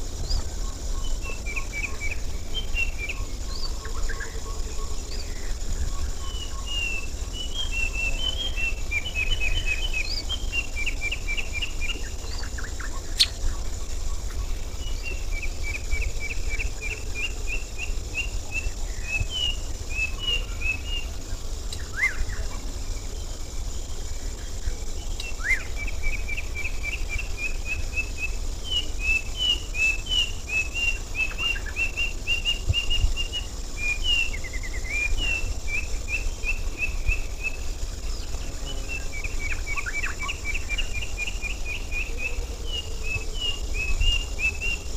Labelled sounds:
Bearded Scrub Robin (Cercotrichas quadrivirgata)
- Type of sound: song